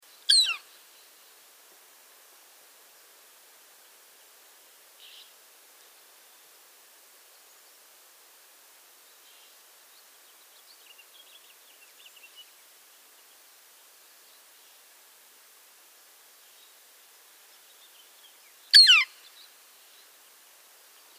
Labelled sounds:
Northern Flicker (Colaptes auratus)
- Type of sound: call
- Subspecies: collaris
- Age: adult
- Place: Mike's Sky Rancho, Sierra San Pedro Martir, Baja California, Mexico
- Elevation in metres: 1200
- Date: 2021-05-18 17:24
- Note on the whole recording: calling from an exposed perch 10 m up on top of a small, dead tree; f.k.a. C. a. martirensis